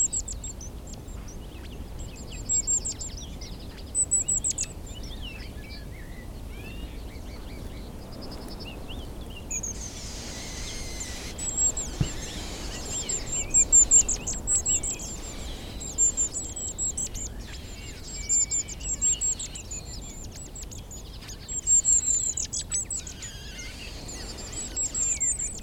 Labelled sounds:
Long-tailed Tit (Aegithalos caudatus)